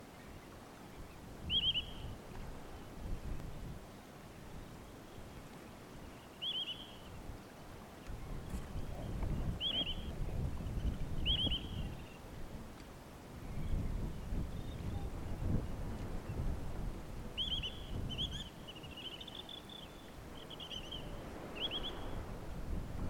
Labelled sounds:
Terek Sandpiper (Xenus cinereus)
- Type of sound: call, flight call
- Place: Filim, Al Wusta Governorate, Oman
- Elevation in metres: 0
- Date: 2023-10-26 08:00